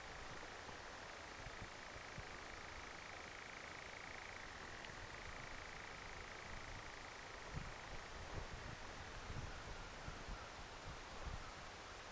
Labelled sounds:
European Nightjar (Caprimulgus europaeus)
- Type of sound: song
- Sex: male
- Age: adult
- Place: Fort-Mahon-Plage, Somme, Hauts-de-France, France
- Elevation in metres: 0
- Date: 2021-06-07 23:24